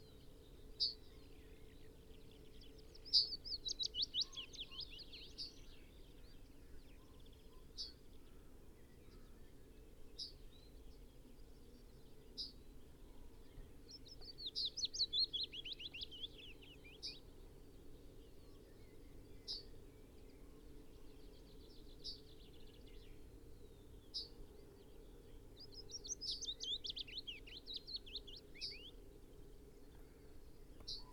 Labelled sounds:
Willow Warbler (Phylloscopus trochilus)
- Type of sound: song
- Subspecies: trochilus
- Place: Ryedale District, (near West Lutton), North Yorkshire, England, United Kingdom
- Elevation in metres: 90
- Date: 2019-04-19 05:49